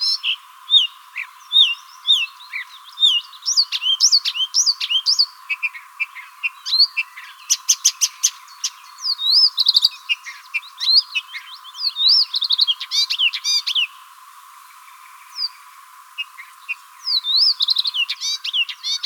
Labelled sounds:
Blyth's Reed Warbler (Acrocephalus dumetorum)
- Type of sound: song